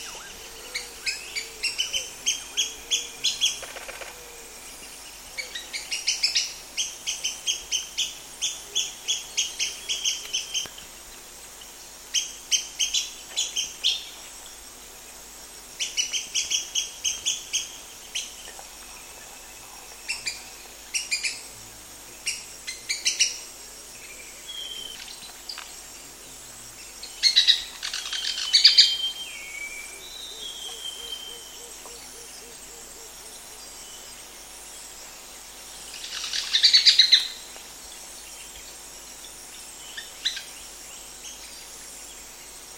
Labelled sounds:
Scaly-breasted Honeyeater (Lichmera squamata)
- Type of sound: call
- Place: Yamdena, West Maluku Tenggara, Maluku, Indonesia
- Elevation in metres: 90
- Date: 2014-10-21 08:00